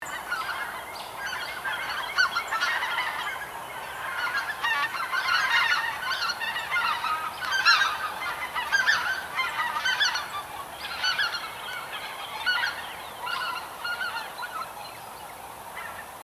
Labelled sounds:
Greater White-fronted Goose (Anser albifrons)
- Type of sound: call, flight call
- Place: Tama (near Burlington), Des Moines, Iowa, United States
- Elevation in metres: 220
- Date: 2022-03-14 08:00
- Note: Flying 100 or so meters overhead, large flock